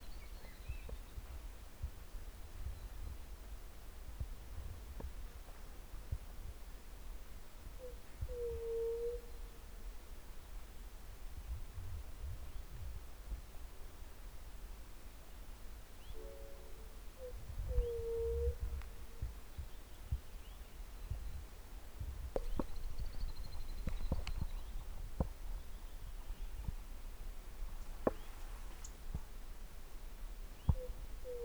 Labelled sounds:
White-tipped Dove (Leptotila verreauxi)
- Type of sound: song
- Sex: male
- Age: adult
- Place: Sierra Vista, Cochise County, Arizona, United States
- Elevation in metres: 1700
- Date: 2022-05-01 06:30
- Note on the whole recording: Arizona's first record for the state. Seen and heard by many observers right out of the trailhead parking lot. The habitat is a riparian woodland in a steep canyon sonoran desert pine-oak- juniper woodland. The bird perched in the upper third of a very large Arizona Sycamore and sang in the early morning sunrise. The bird was a strong singer and vocalized steadily all morning. It was not possible to see the bird in the upper canopy but it did eventually fly across the canyon to a juniper tree where birders got photos and looks